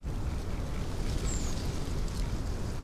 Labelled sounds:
Redwing (Turdus iliacus)
- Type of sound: nocturnal flight call
- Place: Nordfriesland (near List), Schleswig-Holstein, Germany
- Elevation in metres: 10
- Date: 2021-10-10 02:00